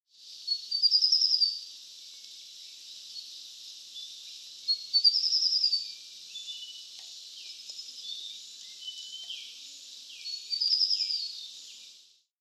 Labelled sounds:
Little Pied Flycatcher (Ficedula westermanni)
- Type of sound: song
- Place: Bishop trail area. Fraser's Hill (Bukit Fraser), Pahang, Malaysia
- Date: 2014-05-28 16:30